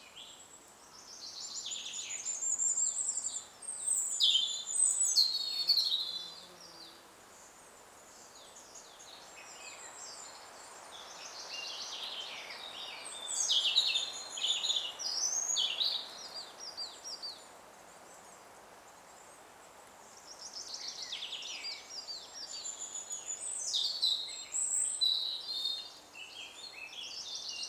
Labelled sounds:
European Robin (Erithacus rubecula)
- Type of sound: song